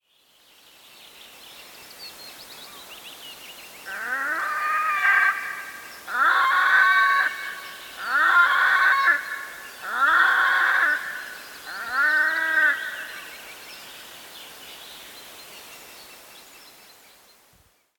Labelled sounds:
Red-necked Grebe (Podiceps grisegena)
- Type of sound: call, song
- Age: adult
- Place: Puumala, Mikkeli sub-region, Southern Savonia, Finland
- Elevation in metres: 80
- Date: 2020-06-15 09:30